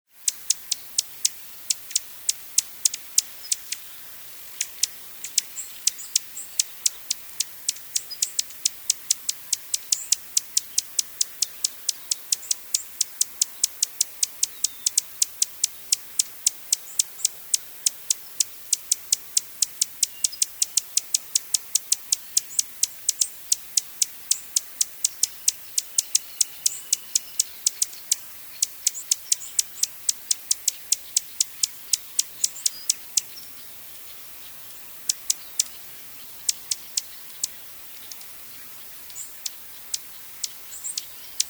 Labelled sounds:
Anna's Hummingbird (Calypte anna)
- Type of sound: call
- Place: Bird and Butterfly Garden, Tijuana River Valley Regional Park, San Diego Co, California, United States
- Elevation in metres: 10
- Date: 2021-10-07 07:25